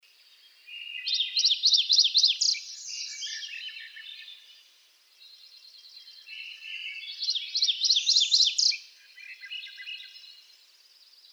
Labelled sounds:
MacGillivray's Warbler (Geothlypis tolmiei)
- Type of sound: song
- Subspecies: tolmiei
- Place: Meziadin Lake Provincial Park, British Columbia, Canada
- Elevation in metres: 260
- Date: 2014-06-25 03:54
- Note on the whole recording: Individual No 1 recorded here